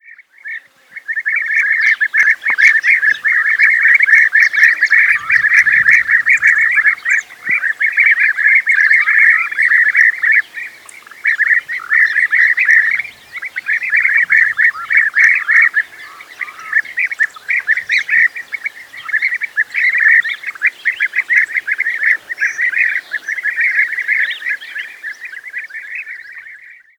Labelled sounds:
European Bee-eater (Merops apiaster)
- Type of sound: call
- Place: Lichtenburg, Ngaka Modiri Molema, North West, South Africa
- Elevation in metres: 1400
- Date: 2018-03-08 11:00
- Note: Birds feeding frantically before they leave for the North